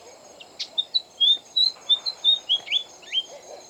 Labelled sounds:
White-spotted Fantail (Rhipidura albogularis)
- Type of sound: song
- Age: adult
- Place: Hanchinal, Bijapur, Karnataka, India
- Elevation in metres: 550
- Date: 2020-03-31 06:30